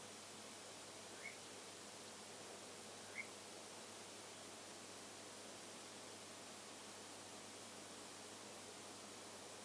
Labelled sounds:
European Nightjar (Caprimulgus europaeus)
- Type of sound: nocturnal flight call
- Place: Nijmegen, Nijmegen, Gelderland, Netherlands
- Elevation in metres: 30
- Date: 2020-06-03 03:27